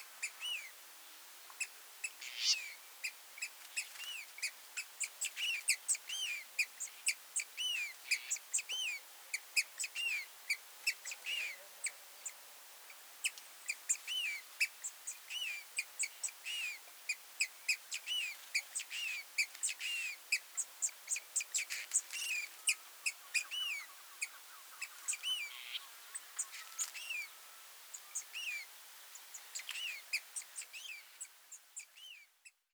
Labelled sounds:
Chilean Elaenia (Elaenia chilensis)